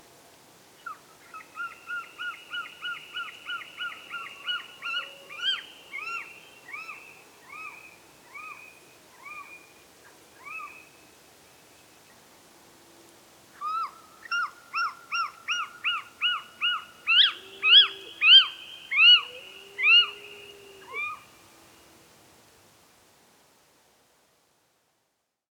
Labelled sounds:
Little Owl (Athene noctua)
- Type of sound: call
- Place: Arrondissement de Montbard (near Chassey), Côte-d'Or, Bourgogne-Franche-Comté, France
- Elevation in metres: 311
- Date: 2021-09-16 06:10